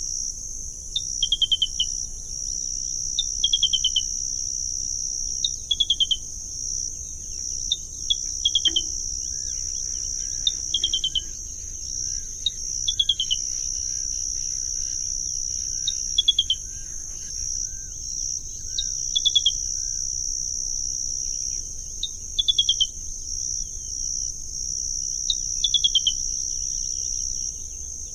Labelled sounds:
Grey-breasted Crake (Laterallus exilis)